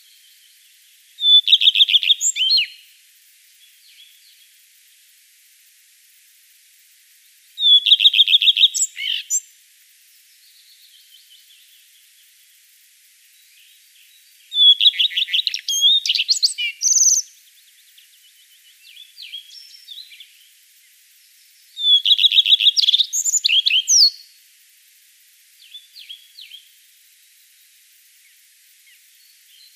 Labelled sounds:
Common Redstart (Phoenicurus phoenicurus)
- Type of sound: song